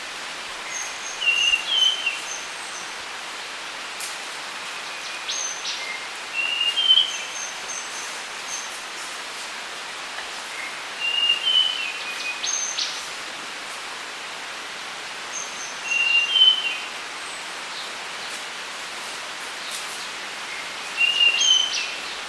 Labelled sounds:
Orange-sided Thrush (Geokichla peronii)
- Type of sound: song
- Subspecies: audacis
- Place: Wetar Island, Indonesia
- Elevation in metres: 190
- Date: 2014-10-11 15:30